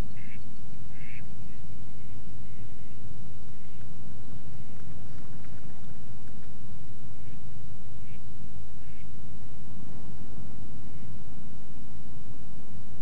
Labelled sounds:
Mallard (Anas platyrhynchos)
- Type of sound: nocturnal flight call